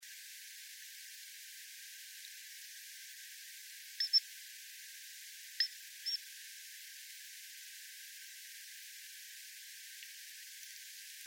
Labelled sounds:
Eurasian Coot (Fulica atra)
- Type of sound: flight call
- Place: Kallerö, Östhammar, Uppland, Sweden
- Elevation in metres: 10
- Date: 2013-05-19 01:12
- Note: The bird was flying over open water in darkness. It was obviously not seen, but based on previous experiences this is very likely indeed a Eurasian Coot. Low frequencies were filtered out